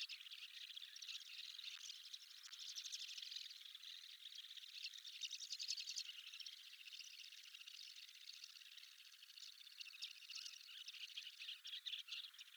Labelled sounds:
Raimondi's Yellow Finch (Sicalis raimondii)
- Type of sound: song